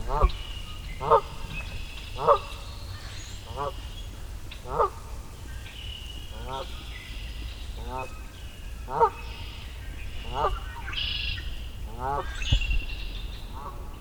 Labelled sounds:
Canada Goose (Branta canadensis)
- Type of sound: song
- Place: Au Sable SF - Big Creek Rd, Michigan, United States
- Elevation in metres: 180
- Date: 2018-05-11 11:20